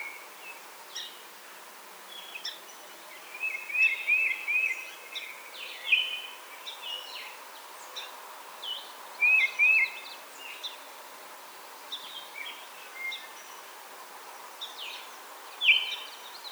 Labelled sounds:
Baltimore Oriole (Icterus galbula)
- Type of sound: call